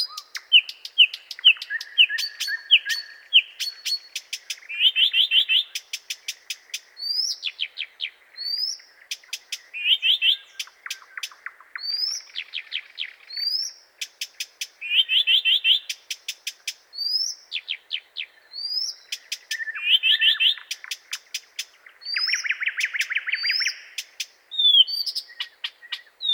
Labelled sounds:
Blyth's Reed Warbler (Acrocephalus dumetorum)
- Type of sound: song